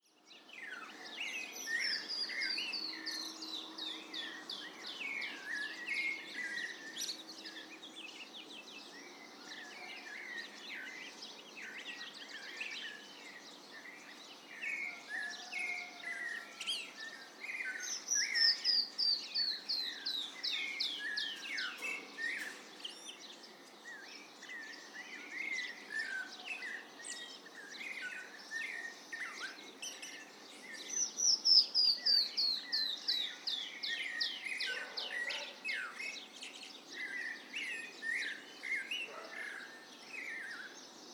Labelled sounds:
Canyon Wren (Catherpes mexicanus)
- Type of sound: song
- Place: Santa María Ahuacatitlán, Barrio de Santos Ramos, Cuernavaca, Morelos, Mexico
- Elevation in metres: 1900
- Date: 2016-05-28 06:51
- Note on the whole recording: Bird singing from a rooftop, 20 m above the ground. Recorded from a old orchard of Spondias purpurea, at dawn. Sound recorded with built-in microphones of Sony PCM-M10 recorder. Amplified with Audacity sound editor. Hig Pass filter (cutoff frquency: 500 Hz). Distance of recorder from sound source: 20 meters